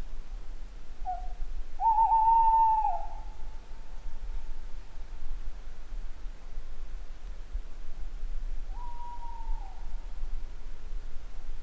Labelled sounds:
Tawny Owl (Strix aluco)
- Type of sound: song